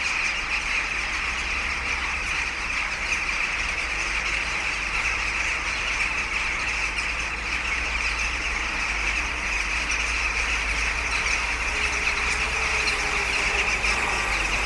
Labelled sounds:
Western Jackdaw (Coloeus monedula)
- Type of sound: flight call